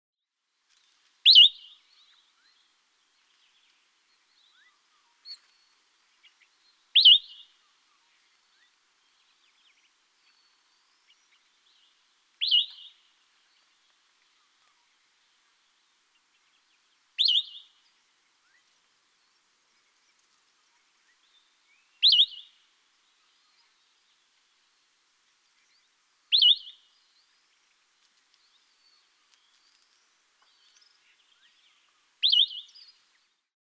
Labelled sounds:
Sombre Greenbul (Andropadus importunus)
- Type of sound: song
- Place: De Hoop Nature reserve, Western Cape, South Africa
- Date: 2017-09-27 11:00